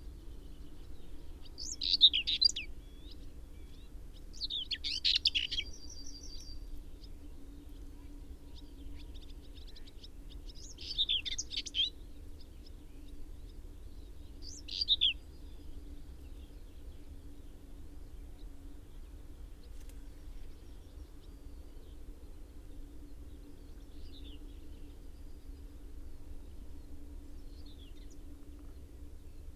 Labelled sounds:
Common Whitethroat (Curruca communis)
- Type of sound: song